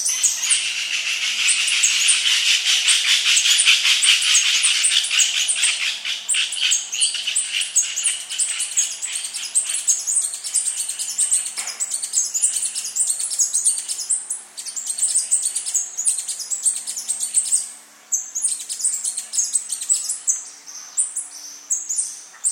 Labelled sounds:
Pearly-breasted Conebill (Conirostrum margaritae)
- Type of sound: song
- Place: Ilha Marchantaria, Rio Solimoes, Amazonas, Brazil
- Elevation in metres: 10
- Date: 2015-09-16 08:00
- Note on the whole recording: Response to playback from a pair about 5-7m at edge of Cecropia-dominated woodland on medium-aged river island